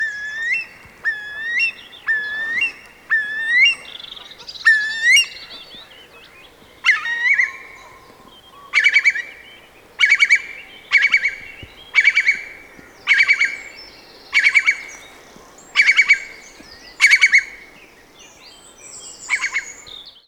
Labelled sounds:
Eurasian Curlew (Numenius arquata)
- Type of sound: alarm call
- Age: adult
- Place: Bronington (near Bettisfield), Wrexham Principal Area, Wales, United Kingdom
- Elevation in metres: 90
- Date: 2023-05-21 06:30
- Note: I think this Curlew was guarding chicks, and I believe the first part of the call, before the alarm call, is some sort of contact call to chicks. It was making this call all this morning, but when it saw me, flew towards me alarm calling